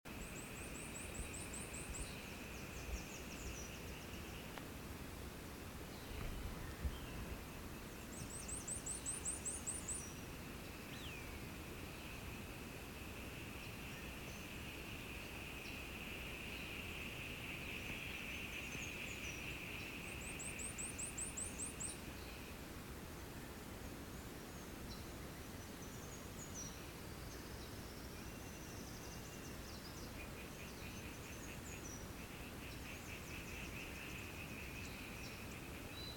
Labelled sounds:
Fawn-breasted Tanager (Pipraeidea melanonota)
- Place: Vereda Carrizal, Sisavita, Colombia
- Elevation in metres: 2000
- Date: 1996-03-05